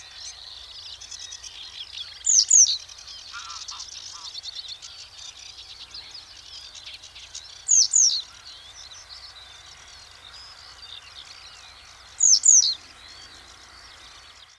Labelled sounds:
Western Yellow Wagtail (Motacilla flava)
- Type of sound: song